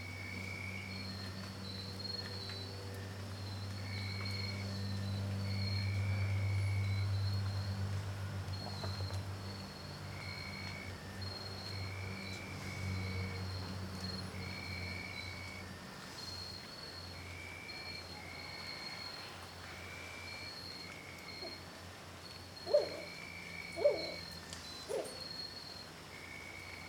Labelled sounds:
Mottled Owl (Strix virgata)
- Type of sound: song